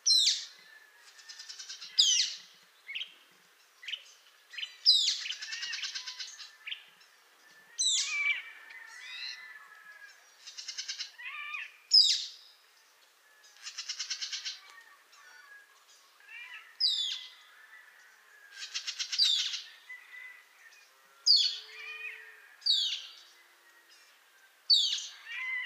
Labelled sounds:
Warbling Vireo (Vireo gilvus)
- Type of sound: call
- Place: Las Cabras, Álamos, Sonora, Mexico
- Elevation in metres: 300
- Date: 2014-12-18 08:12
- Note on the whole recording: 3rd recording of three of these individuals (XC401111, XC401113); wintering birds; up to three Warbling Vireos interacting at mistletoe berries, apparently competing to possess the feeding territory; variety of scolds and chitters, e.g., after 3:21; I think it is Plumbeous Vireo after 1:00